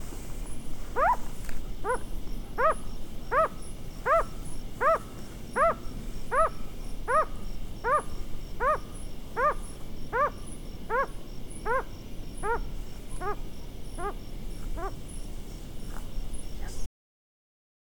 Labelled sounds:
Indian Scops Owl (Otus bakkamoena)
- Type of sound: call
- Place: Pune (near Varoti Kh.), Pune Division, Maharashtra, India
- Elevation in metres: 700
- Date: 2022-01-02 22:30